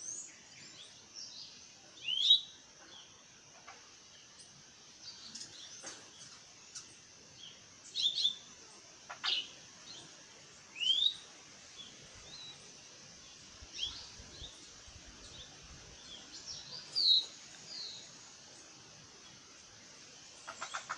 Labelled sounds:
Thick-billed Euphonia (Euphonia laniirostris)